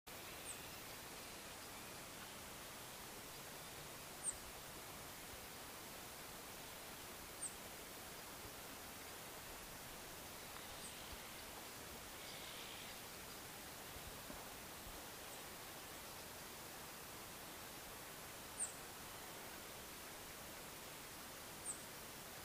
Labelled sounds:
Rock Bunting (Emberiza cia)
- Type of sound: call
- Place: ruta del agua, guillena, sevilla, andalucía, Spain
- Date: 2015-09-14
- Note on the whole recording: Varios individuos dispersos. El ecosistema consiste en un sendero cerca de un río que desemboca en un pantano, en uno de los tramos hay una vía de tren avandonada con un túnel que atraviesa una montaña. El suelo es naturalmente escarpado y la vegetación consiste en un bosque de quercíneas y pinos con un espeso sustrato de matorral